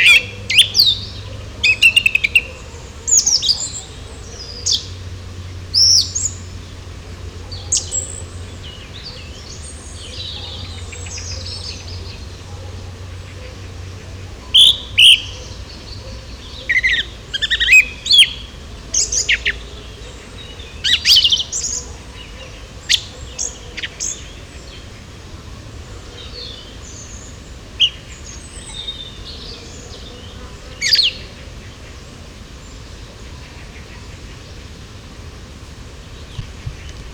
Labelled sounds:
Song Thrush (Turdus philomelos)
- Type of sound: song